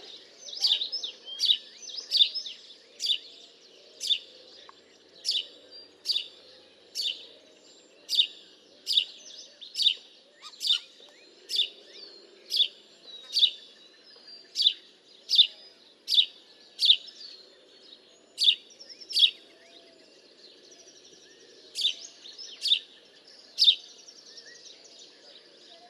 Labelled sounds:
House Sparrow (Passer domesticus)
- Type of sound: call